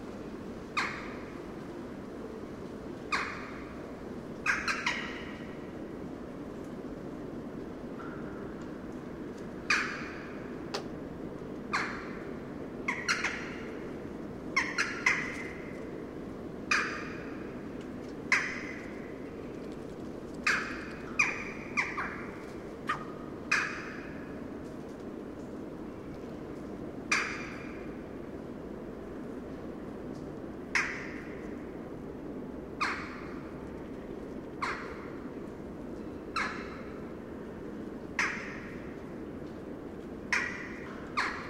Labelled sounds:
Western Jackdaw (Coloeus monedula)
- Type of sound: call